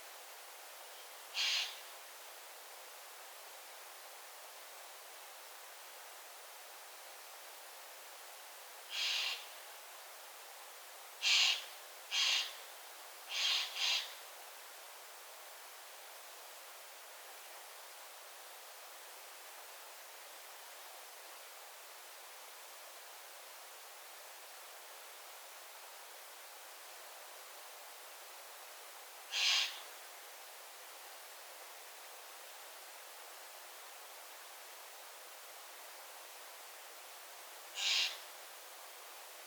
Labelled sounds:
Eurasian Jay (Garrulus glandarius)
- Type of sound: call